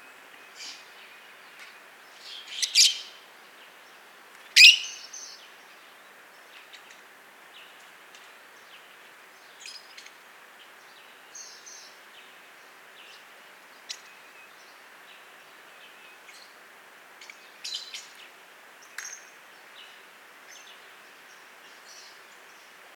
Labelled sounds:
Yellow-collared Lovebird (Agapornis personatus)
- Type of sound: call
- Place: Cape Saint Francis Resort area, Western District, Eastern Cape, South Africa
- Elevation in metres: 10
- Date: 2019-11-15 05:32
- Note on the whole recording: I wasn't totally sure about the ID of these birds, but have been reliably informed that they are this species